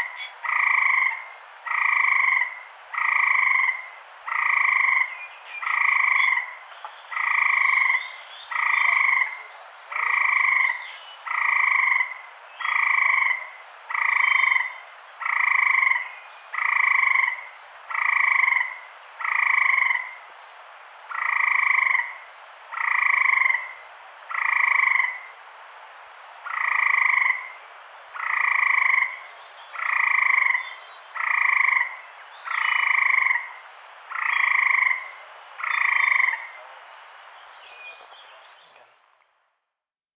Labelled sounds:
Stiles's Tapaculo (Scytalopus stilesi)
- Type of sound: song